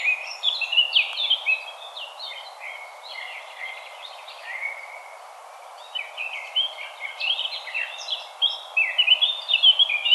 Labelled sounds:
Eurasian Blackcap (Sylvia atricapilla)
- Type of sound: song